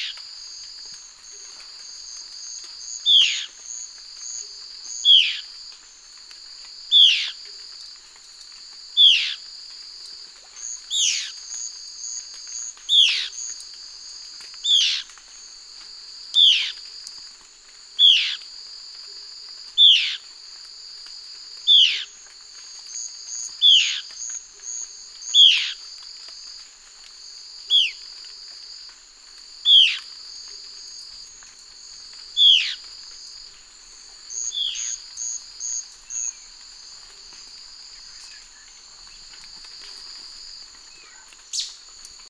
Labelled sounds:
Black-faced Antbird (Myrmoborus myotherinus)
- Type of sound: call